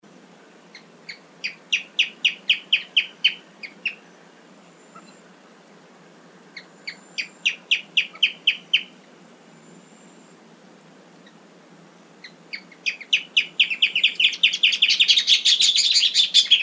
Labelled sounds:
Band-tailed Hornero (Furnarius figulus)
- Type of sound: song
- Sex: female, male
- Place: Dique do Furadinho, Cubatão, São Paulo, Brazil
- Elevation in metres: 10
- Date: 2014-03-31 08:00